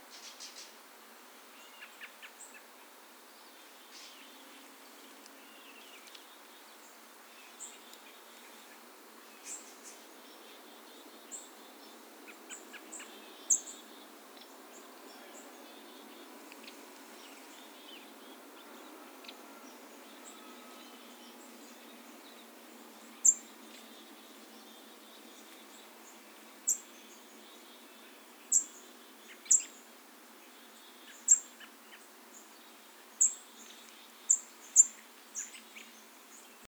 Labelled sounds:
American Redstart (Setophaga ruticilla)